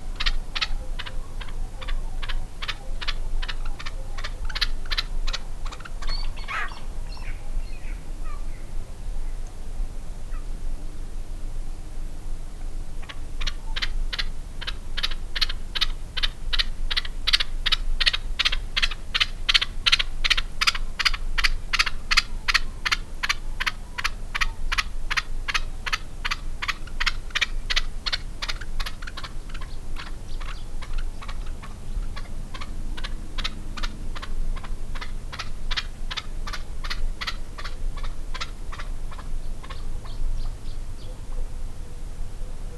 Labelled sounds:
Barbary Partridge (Alectoris barbara)
- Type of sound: song